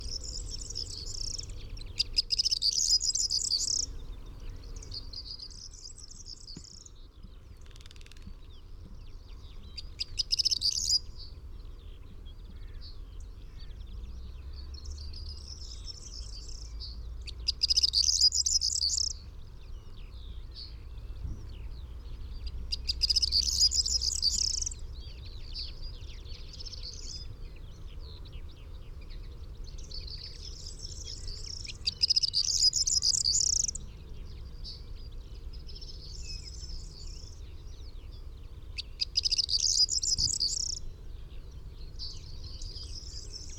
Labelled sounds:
Corn Bunting (Emberiza calandra)
- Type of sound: song
- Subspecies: calandra
- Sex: male
- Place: Ryedale District (near Helperthorpe), North Yorkshire, England, United Kingdom
- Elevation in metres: 80
- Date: 2009-04-01